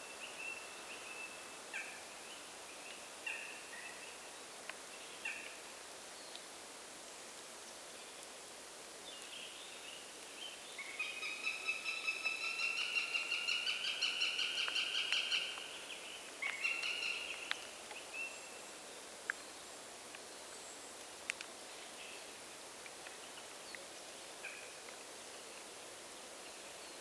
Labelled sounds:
Northern Goshawk (Accipiter gentilis)
- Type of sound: song